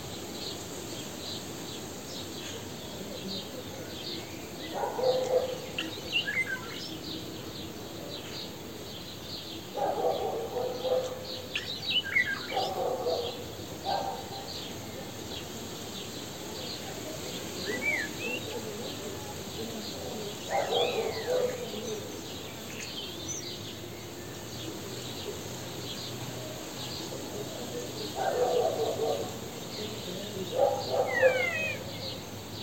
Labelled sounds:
Spotless Starling (Sturnus unicolor)